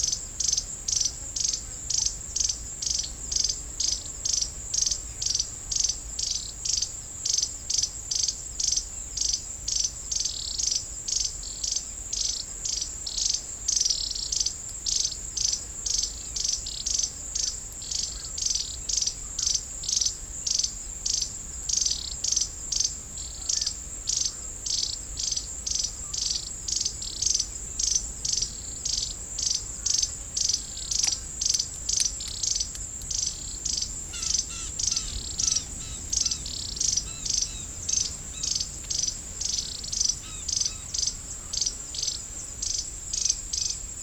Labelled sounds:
Long-billed Crombec (Sylvietta rufescens)
- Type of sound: call